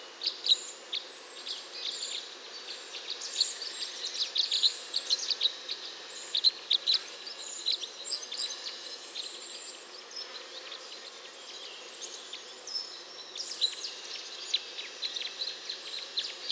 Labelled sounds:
Red Crossbill (Loxia curvirostra)
- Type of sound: call, flight call
- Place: Gambaiseuil, Yvelines, Île-de-France, France
- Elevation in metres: 150
- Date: 2020-07-19 07:00